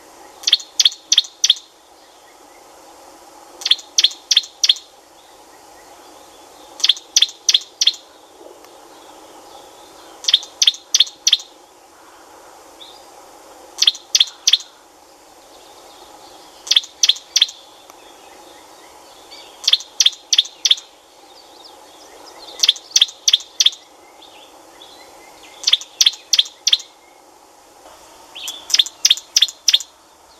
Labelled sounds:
Green-backed Camaroptera (Camaroptera brachyura)
- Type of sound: song
- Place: Port Alfred, Eastern Cape, South Africa
- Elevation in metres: 0
- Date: 2014-08-04 09:06